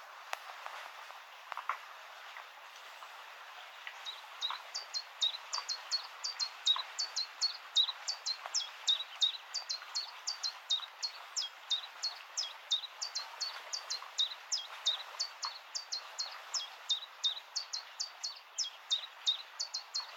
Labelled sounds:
Common Chiffchaff (Phylloscopus collybita)